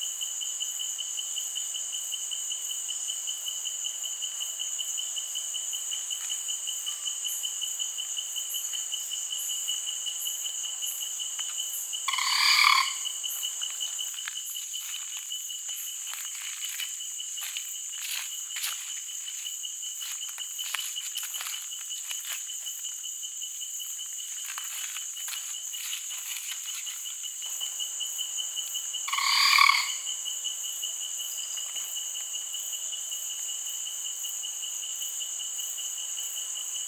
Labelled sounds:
Rufous-sided Broadbill (Smithornis rufolateralis)